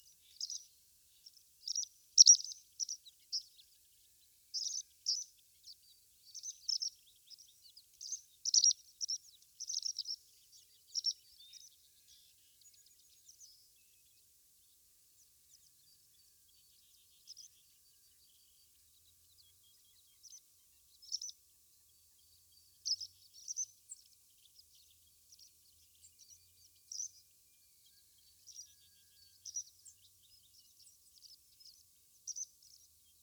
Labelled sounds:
Horned Lark (Eremophila alpestris)
- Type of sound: song
- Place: Mexico City, Federal District, laguna de San Gregorio Atpulco, Mexico
- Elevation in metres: 2200
- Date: 2022-01-17 08:00